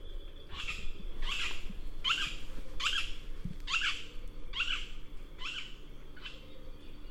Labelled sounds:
Blond-crested Woodpecker (Celeus flavescens)
- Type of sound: call
- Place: Green Trail, Reserva Ecológica de Guapiaçu, RJ, Brazil
- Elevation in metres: 170
- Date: 2018-07-01 07:30